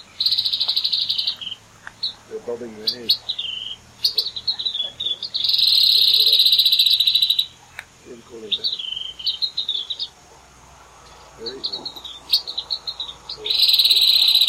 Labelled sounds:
Grey-headed Babbler (Stachyris poliocephala)
- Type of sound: alarm call, call, song
- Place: Borneo Rainforest Lodge, Danum Valley, Sabah, Borneo, Malaysia
- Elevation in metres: 170
- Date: 2015-01-14 09:30